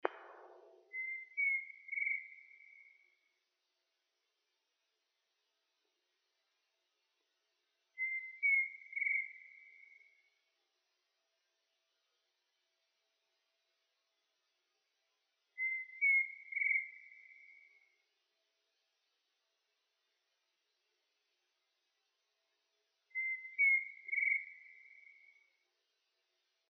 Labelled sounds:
Pheasant Cuckoo (Dromococcyx phasianellus)
- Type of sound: song
- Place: Praia dos Indianos, Guadalupe, Piaui state, Brazil